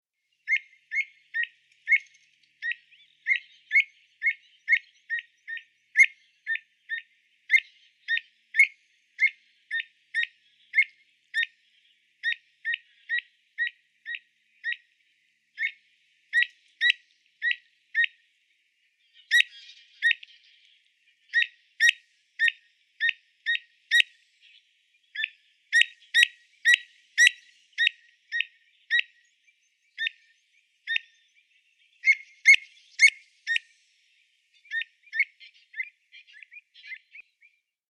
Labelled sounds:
Pied Avocet (Recurvirostra avosetta)
- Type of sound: call
- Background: Graspieper)
- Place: Uitkerkse polders, West-Vlaanderen, Belgium
- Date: 2007-03-25 08:45